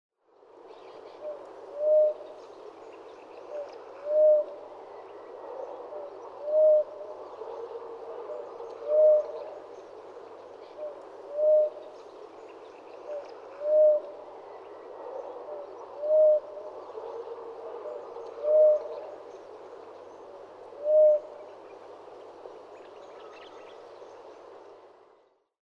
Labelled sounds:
Namaqua Dove (Oena capensis)
- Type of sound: song
- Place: Chiengi area, Luapula province, Zambia
- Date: 2016-09-19 16:30